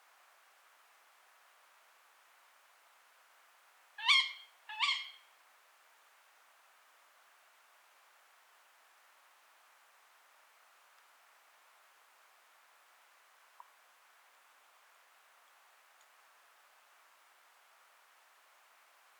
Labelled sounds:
Tawny Owl (Strix aluco)